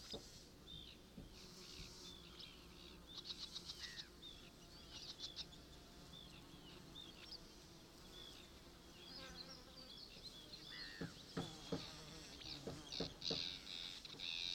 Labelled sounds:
Arctic Tern (Sterna paradisaea)